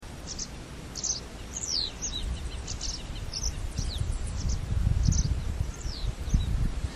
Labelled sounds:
Hellmayr's Pipit (Anthus hellmayri)
- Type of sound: song
- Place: Banhado do Maçarico region, Rio Grande, Rio Grande do Sul, Brazil
- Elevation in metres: 8
- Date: 2011-12-07 08:00